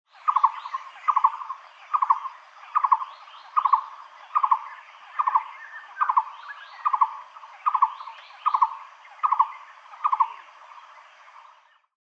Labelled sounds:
Blue-throated Barbet (Psilopogon asiaticus)
- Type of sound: song
- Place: Manas National Park, Assam, India
- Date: 2018-04-08 17:00